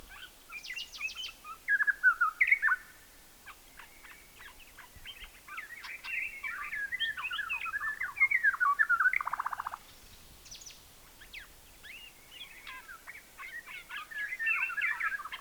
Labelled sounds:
Rockrunner (Achaetops pycnopygius)
- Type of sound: song
- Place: Erongo Region, Namibia
- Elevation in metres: 1200
- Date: 2018-11-03 06:00